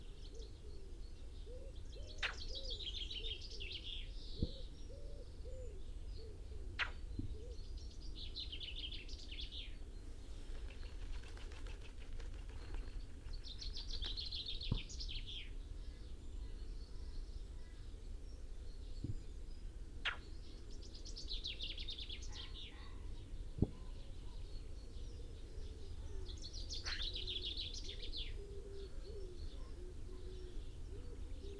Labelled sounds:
Eurasian Magpie (Pica pica)
- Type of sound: alarm call, call
- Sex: male
- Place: Ryedale District (near Helperthorpe), North Yorkshire, England, United Kingdom
- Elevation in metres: 80
- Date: 2014-03-05 06:53
- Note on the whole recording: Magpie calls soundscape ... not filtered ... parabolic ... recording made close to nesting magpies